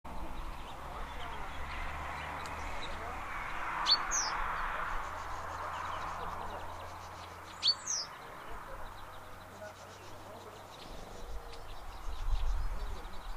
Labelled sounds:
Great Tit (Parus major)
- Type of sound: alarm call, call
- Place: refugio de la serpiente, estepa, Sevilla, Andalucía, Spain
- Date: 2015-01-10
- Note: In a bird feeder. Mountains with forest of Pinus Alepensis. En un comedero de pájaros. Montes con bosque de Pinus alepensis